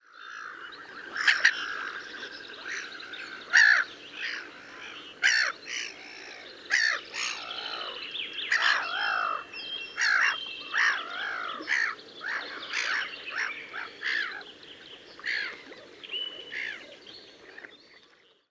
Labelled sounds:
Black-headed Gull (Chroicocephalus ridibundus)
- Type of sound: call
- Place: Tullgarn, Hölö, Södermanland, Sweden
- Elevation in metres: 0
- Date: 2021-04-11 06:37
- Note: Recorded: General observations: Around five gulls fly and call along the shore of a shallow sea-bay. Mostly clear skies. Temperature: 1°C/33.8°F. Southeasterly wind, light breeze. Other distinguishable species: Sound classification and rendering: NatureGuides, 2020, Birds of Western Palearctic, AppStore. Recording equipment: Dodotronic Hi-sound Stereo AOL Parabolic Microphone, Olympus LS-P4 Recorder